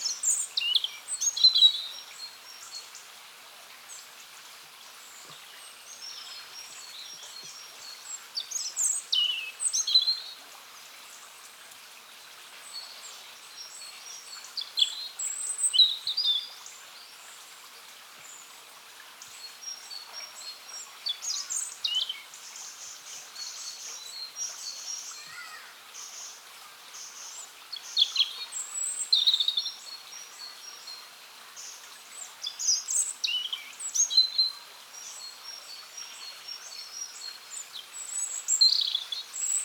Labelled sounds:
European Robin (Erithacus rubecula)
- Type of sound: song